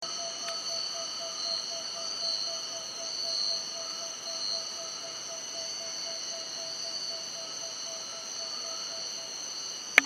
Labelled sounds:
Tawny-bellied Screech Owl (Megascops watsonii)
- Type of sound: song
- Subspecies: usta
- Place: Porto Estrela, Mato Grosso, Brazil
- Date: 2017-08-05 18:00
- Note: Megascops usta in Brazil (Piacentini et al., 2015)